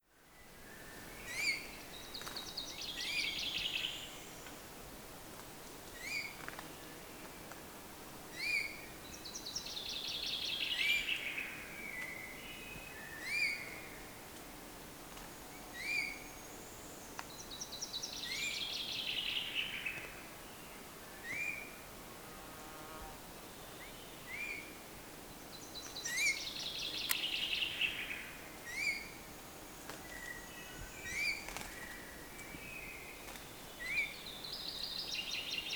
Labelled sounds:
Azores Bullfinch (Pyrrhula murina)
- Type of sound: call
- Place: Azores, Portugal
- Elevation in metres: 600
- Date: 2015-07-05 14:00